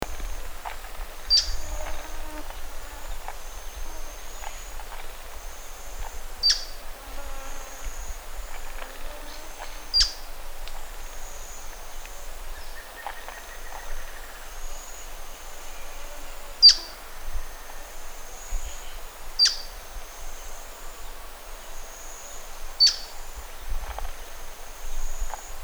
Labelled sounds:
Black-bellied Antwren (Formicivora melanogaster)
- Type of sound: chamado
- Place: Área 6 - Consultoria Terracal, Guadalupe-PI, Piauí, Brazil
- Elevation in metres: 155
- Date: 2015-03-18 07:20
- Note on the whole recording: remarks:Procurar chamadas no XENOCANTO; habitat:Cerrado/Caatinga; recorder:Sony PCM-M10; microphone:Sennheiser ME-066; volume setting:5.; weather:Nublado